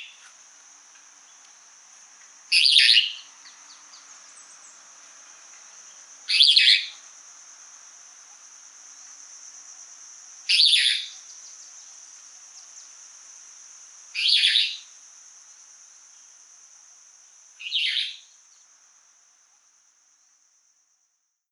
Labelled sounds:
Long-tailed Glossy Starling (Lamprotornis caudatus)
- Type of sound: song